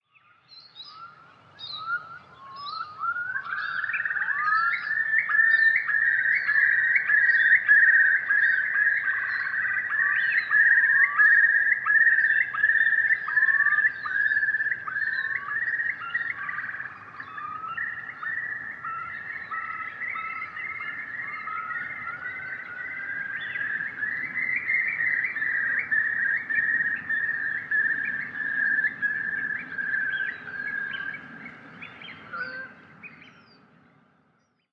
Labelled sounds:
Eurasian Curlew (Numenius arquata)
- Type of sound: song
- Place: Ratuträsket, Robertsfors Ö, Robertsfors Municipality, Västerbotten County, Sweden
- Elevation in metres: 20
- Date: 2022-04-24 21:30